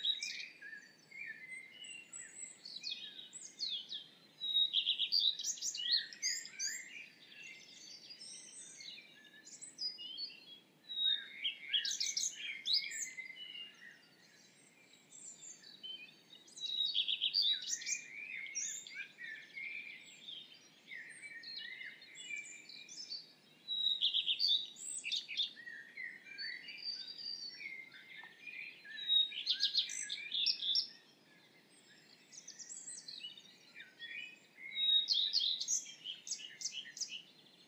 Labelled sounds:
Common Redstart (Phoenicurus phoenicurus)
- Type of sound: song